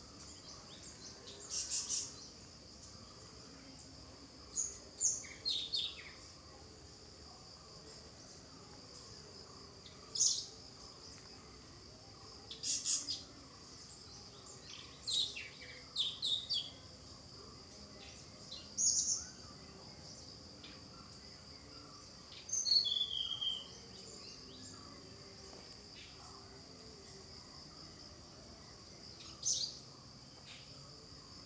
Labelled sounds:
Blue-throated Blue Flycatcher (Cyornis rubeculoides)